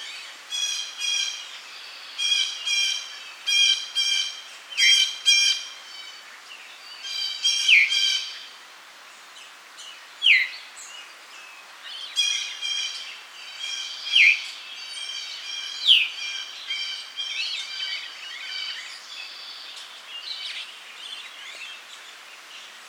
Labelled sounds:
Veery (Catharus fuscescens)